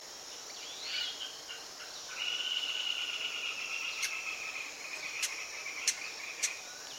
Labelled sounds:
Ruddy-breasted Crake (Zapornia fusca)
- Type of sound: song
- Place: Subo, Apui, Alor, Indonesia
- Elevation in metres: 1000
- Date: 2009-12-04 08:00
- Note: Please note the the Identification is a correction. Originally given as "Red-legged Crake" and mentioned as such in: Trainor, C. R., Verbelen, P, and Johnstone, R. E. (2012). The avifauna of Alor and Pantar, Lesser Sundas, Indonesia. Forktail – Journal of Asian Ornithology 28: 77-92. The correction was brought to my attention by Filip Verbelen and John Hornbuckle, because John Hornbuckle [I think used my recordings on Alor], but only attracted Ruddy-breasted Crake. Other recordings on Xeno-Canto that sound the same, and belong to Ruddy-breasted. Birds were not observed by me